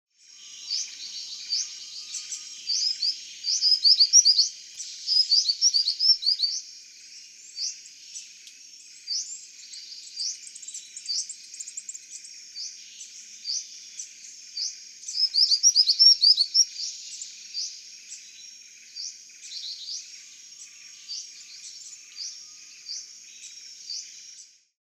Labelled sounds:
Scarlet Minivet (Pericrocotus speciosus)
- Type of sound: call, song
- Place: Rainforest Discovery Center, Sepilok, Sabah, Borneo, Malaysia
- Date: 2017-02-10 07:00